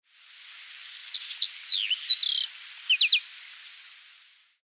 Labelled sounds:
Shiny Cowbird (Molothrus bonariensis)
- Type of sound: song
- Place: San Javier, Santa Fe, Argentina
- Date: 2007-06-01